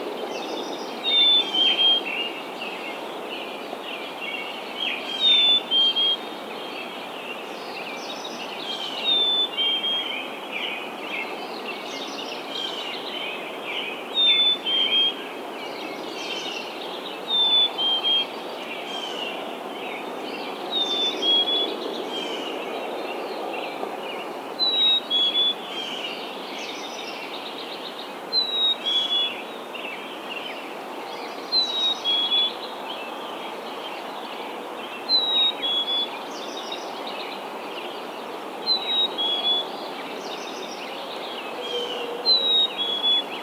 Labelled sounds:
Black-capped Chickadee (Poecile atricapillus)
- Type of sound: call